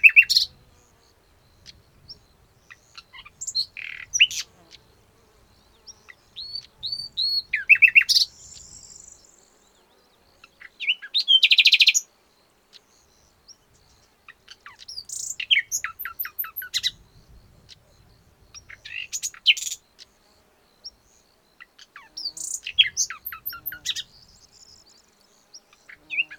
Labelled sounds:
Common Nightingale (Luscinia megarhynchos)
- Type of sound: song